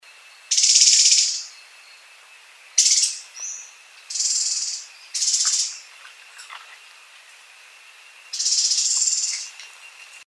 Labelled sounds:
White-bibbed Antbird (Myrmoderus loricatus)
- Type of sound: call
- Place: Boa Nova wet forest, Bahia, Brazil
- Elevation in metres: 800
- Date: 2011-08-04